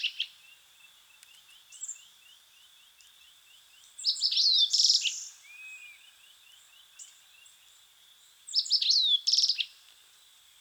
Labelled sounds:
Yellow-eyed Junco (Junco phaeonotus)